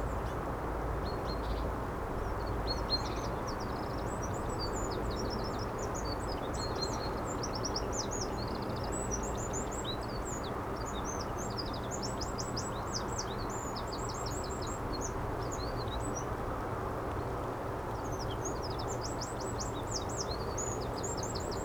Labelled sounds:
Eurasian Wren (Troglodytes troglodytes)
- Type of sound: song